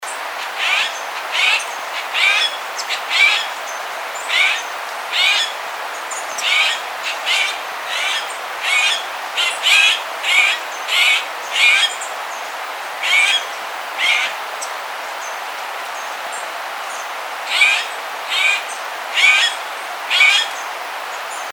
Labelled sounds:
Southern Mountain Cacique (Cacicus chrysonotus)
- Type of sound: call
- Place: Pillahuata, Manu Road, Peru
- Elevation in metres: 2500
- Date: 2003-05-14 08:00